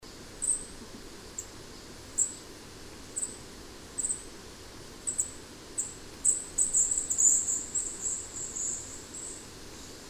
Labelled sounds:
Red-breasted Pygmy Parrot (Micropsitta bruijnii)
- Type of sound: call
- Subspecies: bruijnii
- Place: Garden House, Arfak Mountains, Papua, Indonesia
- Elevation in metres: 1700
- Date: 2009-07-13 07:00
- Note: calls from two birds, initially perched, then in flight